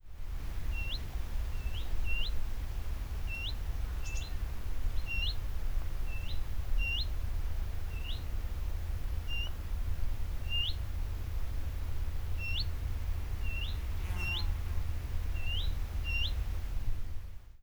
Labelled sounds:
Willow Warbler (Phylloscopus trochilus)
- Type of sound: call
- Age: adult
- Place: Bergen aan Zee, Bergen, Noord-Holland, Netherlands
- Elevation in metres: 10
- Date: 2020-06-25 09:37
- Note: Pair of adult Willow Warblers carrying food (to unseen young)